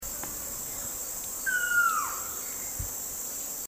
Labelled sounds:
Black-headed Berryeater (Carpornis melanocephala)
- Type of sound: song
- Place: Itamaraju, Bahia., Brazil
- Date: 2006-05-05